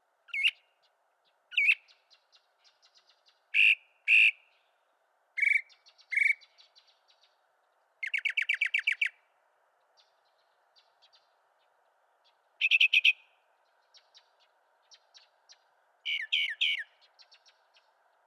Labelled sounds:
Northern Mockingbird (Mimus polyglottos)